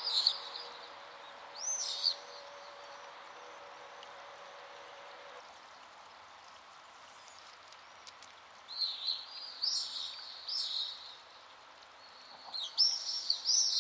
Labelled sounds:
Pallid Swift (Apus pallidus)